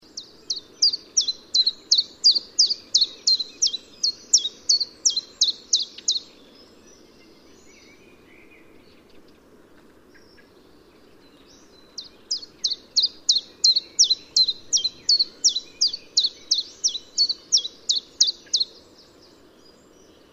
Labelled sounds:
Common Chiffchaff (Phylloscopus collybita)
- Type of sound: song
- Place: Sant Pau de la Guàrdia, Anoia, Catalunya, Spain
- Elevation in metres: 650
- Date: 2015-05-10 09:27